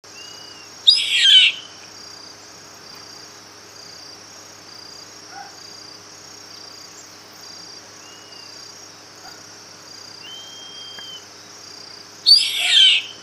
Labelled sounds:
Yellow-headed Caracara (Milvago chimachima)
- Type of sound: song
- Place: Tabapuã, Cocalzinho de Goiás, Goiás, Brazil
- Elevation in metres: 1100
- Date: 2017-07-20 16:21